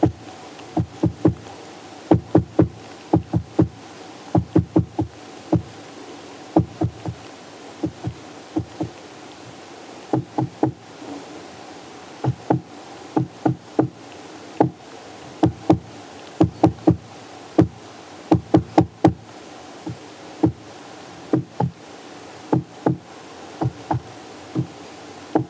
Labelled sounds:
Black Woodpecker (Dryocopus martius)
- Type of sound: drumming